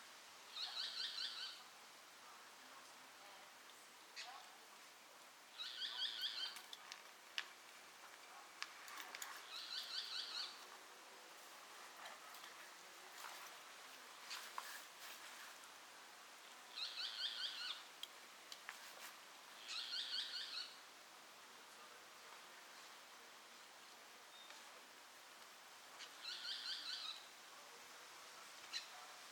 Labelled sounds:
Boat-billed Flycatcher (Megarynchus pitangua)
- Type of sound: song
- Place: UCDB campus, Campo Grande, Mato Grosso do Sul, Brazil
- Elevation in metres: 650
- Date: 2017-04-09 08:00
- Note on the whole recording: Calling from edge of dense forest on college campus in outskirts of urban city. Recording high-pass filtered